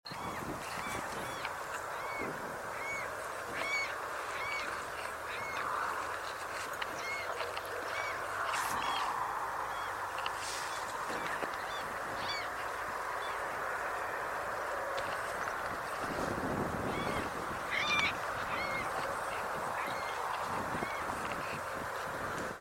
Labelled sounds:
Common Gull (Larus canus)
- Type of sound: flight call
- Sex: male
- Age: adult
- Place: Veiga da Areosa (near Viana do Castelo), Viana do Castelo, Portugal
- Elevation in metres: 10
- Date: 2023-02-20 10:26